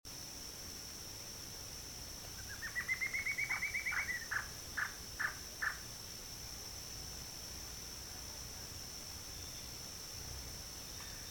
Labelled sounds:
Rusty-breasted Antpitta (Grallaricula ferrugineipectus)
- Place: Vereda Los Bohíos, Hacienda Tintiná, Cuenca río Tapias, Guadual y borde de cañada, Colombia
- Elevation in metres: 830
- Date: 2002-03-02